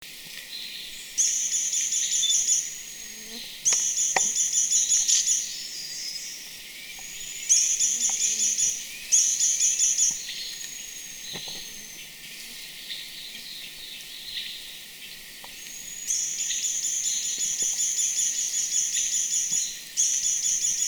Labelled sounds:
White-throated Hummingbird (Leucochloris albicollis)
- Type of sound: song
- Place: São Miguel Arcanjo, São Paulo, Brazil
- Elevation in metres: 800
- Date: 2017-10-27 07:00
- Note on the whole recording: FCF2329 - Fonoteca Casa da Floresta